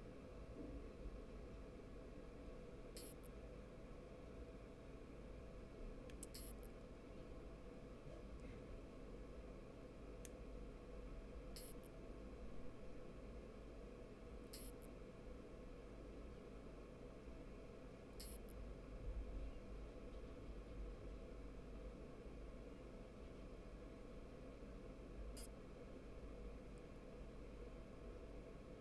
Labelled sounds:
More-modest Plump Bush-cricket (Isophya modestior)
- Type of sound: calling song